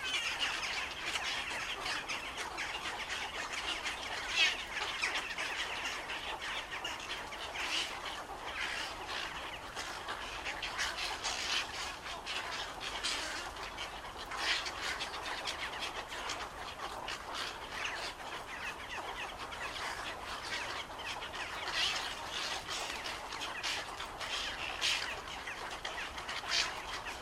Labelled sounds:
Western Cattle Egret (Bubulcus ibis)
- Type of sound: call